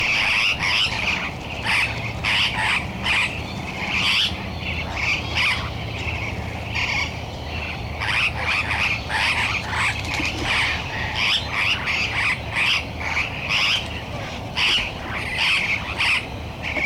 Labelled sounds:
Superb Parrot (Polytelis swainsonii)
- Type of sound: call, flight call
- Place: Bruce, Australian Capital Territory, Australia
- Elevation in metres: 600
- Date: 2024-04-01 07:45